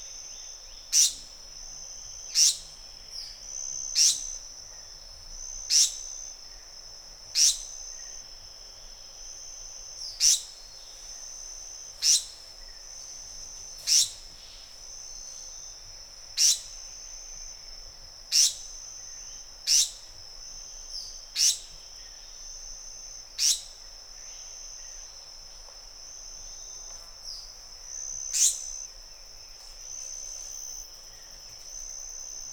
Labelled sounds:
Black-cheeked Gnateater (Conopophaga melanops)
- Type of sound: song